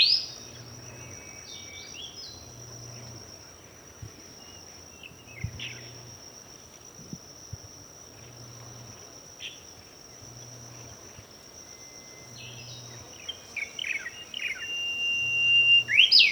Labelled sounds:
Brown-flanked Bush Warbler (Horornis fortipes)
- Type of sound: song